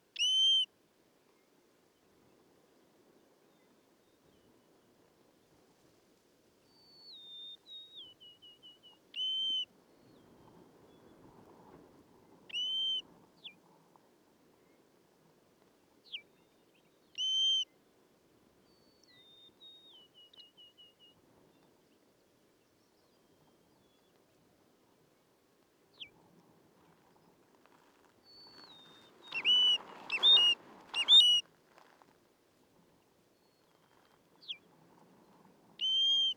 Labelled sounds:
Pacific Golden Plover (Pluvialis fulva)
- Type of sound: song